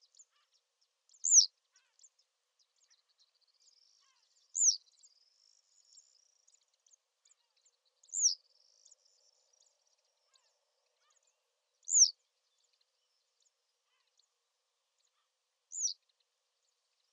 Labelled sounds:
Western Yellow Wagtail (Motacilla flava)
- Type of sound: call